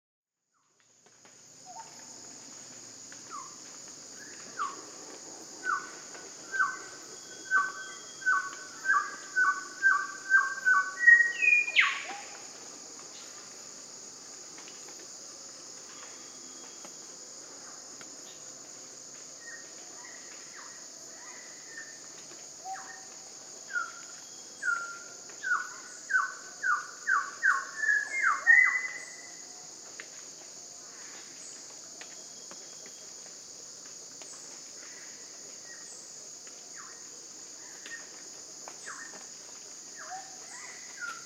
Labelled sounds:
Black-chinned Whistler (Pachycephala mentalis)
- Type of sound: song
- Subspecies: mentalis
- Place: Weda, Central Halmahera, North Maluku, Indonesia
- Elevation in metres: 80
- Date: 2019-09-01 07:30